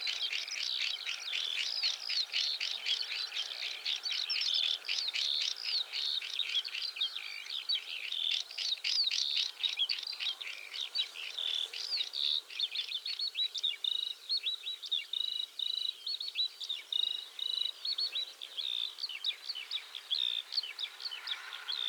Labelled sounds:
Swinhoe's Snipe (Gallinago megala)
- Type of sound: song